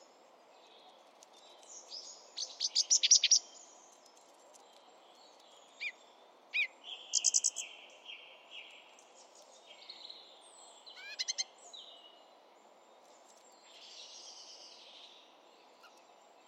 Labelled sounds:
Song Thrush (Turdus philomelos)
- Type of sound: song